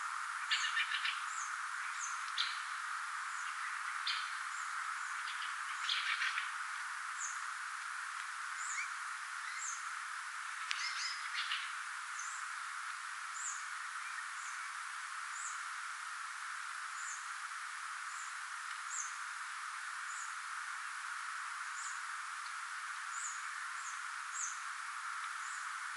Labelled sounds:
Hawfinch (Coccothraustes coccothraustes)
- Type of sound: call